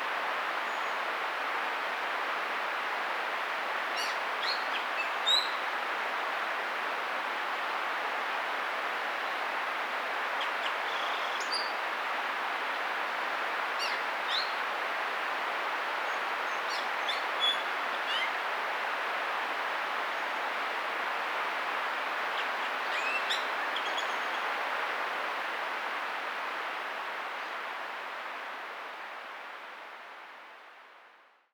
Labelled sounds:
Austral Blackbird (Curaeus curaeus)